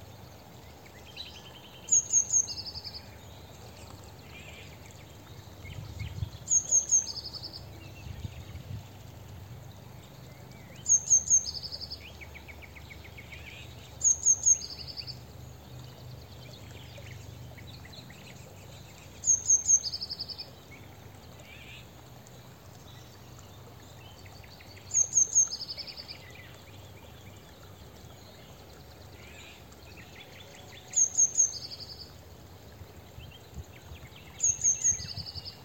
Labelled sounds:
Eurasian Blue Tit (Cyanistes caeruleus)
- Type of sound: song